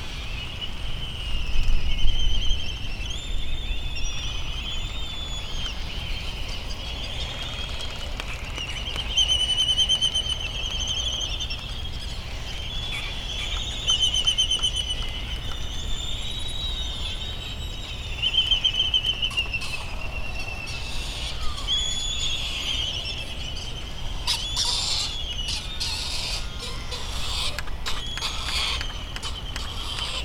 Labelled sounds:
Laysan Albatross (Phoebastria immutabilis)